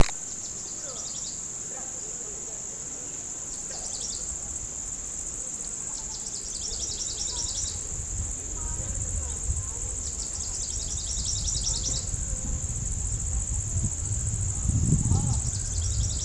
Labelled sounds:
Grey-breasted Prinia (Prinia hodgsonii)
- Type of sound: call
- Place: Booluvampatti, Coimbatore, Tamil Nadu, India
- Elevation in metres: 480
- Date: 2015-07-11 18:00
- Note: Not sure what warbler is this or Ashy Priniya .. request help in IDying